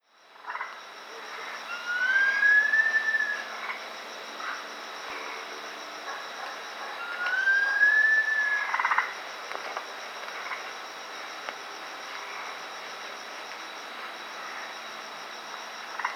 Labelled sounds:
Green-backed Kingfisher (Actenoides monachus)
- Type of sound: call, song
- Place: Bogani Nani Wartabone, Tambun Maleo Sanctuary, Dumoga Timur, Bolaang Mongondow Regency, North Sulawesi, Indonesia
- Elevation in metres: 130
- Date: 2023-07-29 18:12